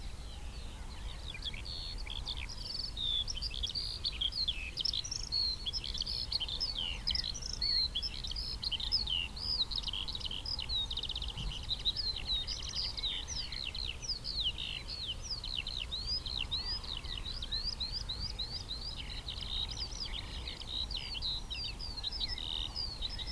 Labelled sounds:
Eurasian Skylark (Alauda arvensis)
- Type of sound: song
- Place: Ryedale District (near West Heslerton), North Yorkshire, England, United Kingdom
- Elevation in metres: 160
- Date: 2017-06-14 05:40
- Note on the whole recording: Skylark song ... not filtered ... open lavalier mics clipped to T bar fastened to mini tripod ... background noise